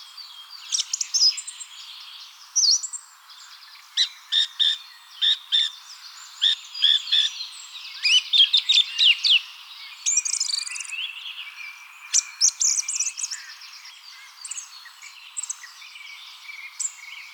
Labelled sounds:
Song Thrush (Turdus philomelos)
- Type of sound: song